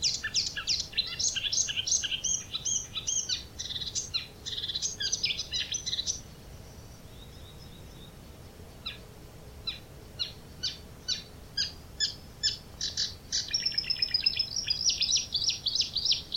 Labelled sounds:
Marsh Warbler (Acrocephalus palustris)
- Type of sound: song